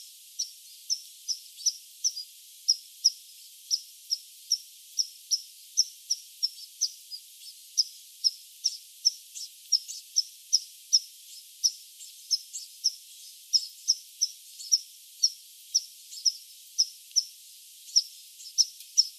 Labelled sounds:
Water Pipit (Anthus spinoletta)